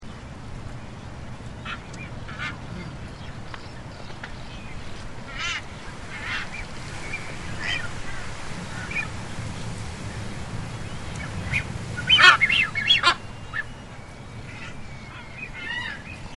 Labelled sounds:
Nazca Booby (Sula granti)
- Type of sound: song
- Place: Isla Española, Galapagos, Ecuador
- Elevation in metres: 10
- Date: 2011-04-09 08:26
- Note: Whistles and honks from birds near the tourist trail